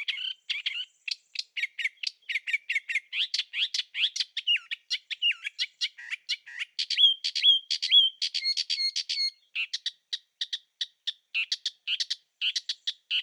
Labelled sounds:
Thick-billed Warbler (Arundinax aedon)
- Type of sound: song